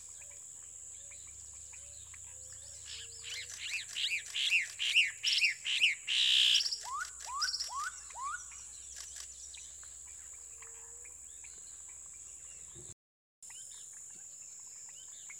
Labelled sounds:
Black-capped Donacobius (Donacobius atricapilla)